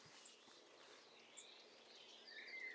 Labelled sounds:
Eurasian Blue Tit (Cyanistes caeruleus)
- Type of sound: flight call
- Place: Davron, Yvelines, Île-de-France, France
- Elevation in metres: 110
- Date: 2020-04-25 07:00